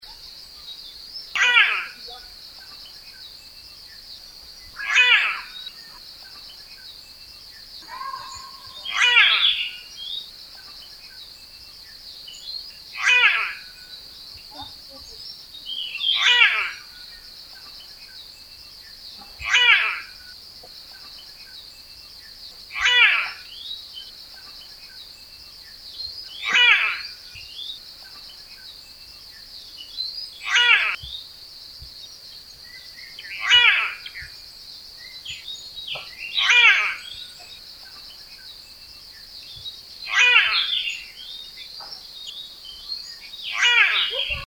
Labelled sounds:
Flores Crow (Corvus florensis)
- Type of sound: call
- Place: Kisol, Flores, Indonesia
- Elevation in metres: 160
- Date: 2015-06-24 09:00